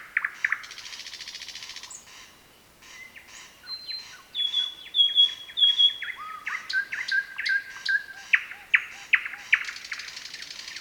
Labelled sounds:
Thrush Nightingale (Luscinia luscinia)
- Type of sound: song